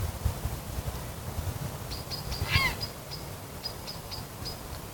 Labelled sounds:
Grey Heron (Ardea cinerea)
- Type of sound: flight call
- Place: Arrondissement de Lille (near Villeneuve-d'Ascq), Nord, Hauts-de-France, France
- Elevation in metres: 20
- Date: 2022-02-08 18:06